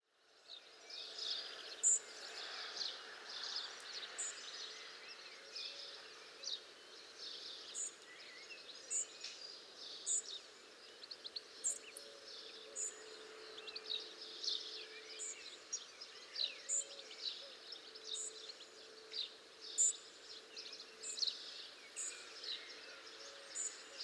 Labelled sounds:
Mediterranean Flycatcher (Muscicapa tyrrhenica)
- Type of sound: call
- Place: Arrondissement de Bastia (near Biguglia), Haute-Corse, Corse, France
- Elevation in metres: 90
- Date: 2021-06-24 10:00